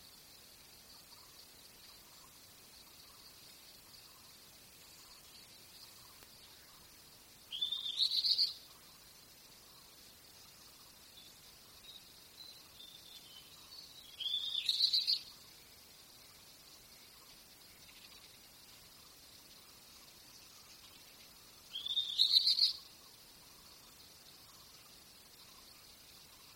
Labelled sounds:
Spot-necked Babbler (Stachyris strialata)